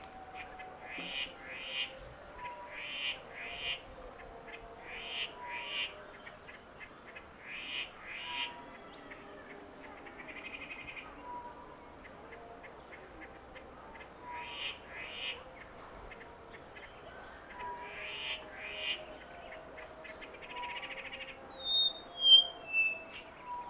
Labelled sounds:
Brown-throated Wattle-eye (Platysteira cyanea)